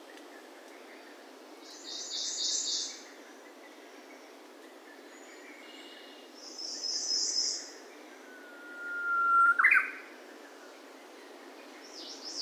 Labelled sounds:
Japanese Bush Warbler (Horornis diphone)
- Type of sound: song